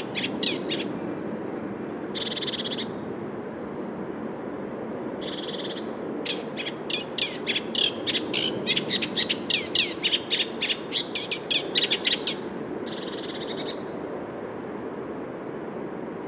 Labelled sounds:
Eurasian Reed Warbler (Acrocephalus scirpaceus)
- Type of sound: song